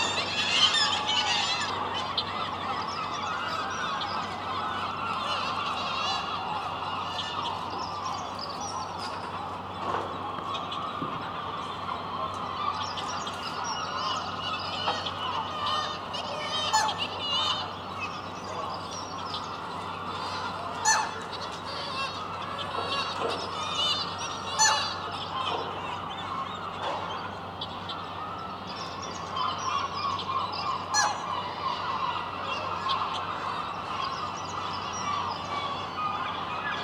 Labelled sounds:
Black-legged Kittiwake (Rissa tridactyla)